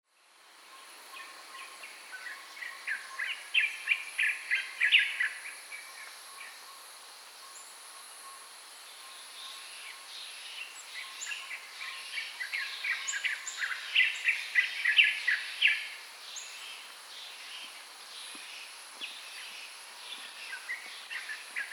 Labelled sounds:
Yellow-whiskered Greenbul (Eurillas latirostris)
- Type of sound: call, song
- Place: Ruhija, Bwindi Impenetrable Forest, Kisoro, Western Region, Uganda
- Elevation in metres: 2400
- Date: 2015-02-26 10:23
- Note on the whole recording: One or two individuals vocalizing. Habitat: primary montane forest